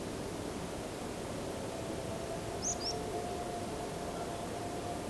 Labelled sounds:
European Rock Pipit (Anthus petrosus)
- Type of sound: call, flight call, nocturnal flight call
- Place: Filey, North Yorkshire, England, United Kingdom
- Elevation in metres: 50
- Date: 2024-03-11 22:41